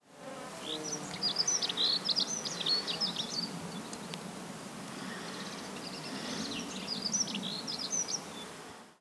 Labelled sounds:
Dunnock (Prunella modularis)
- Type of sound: song
- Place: Roussayrolles, Tarn, Occitanie, France
- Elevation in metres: 360
- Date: 2017-03-26 14:15
- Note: High-pass filtered (500Hz, 6dB)